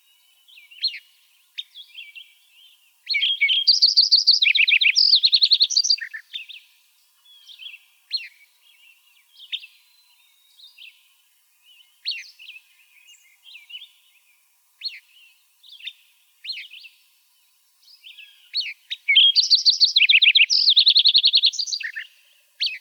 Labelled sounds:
Lincoln's Sparrow (Melospiza lincolnii)
- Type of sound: song